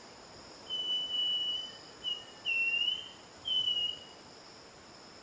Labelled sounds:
Brown-winged Schiffornis (Schiffornis turdina)
- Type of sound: song
- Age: adult
- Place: Trilha do rio - Flona de Carajás - Parauapebas, Pará, Brazil
- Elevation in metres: 150
- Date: 2023-09-07 10:34
- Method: in the hand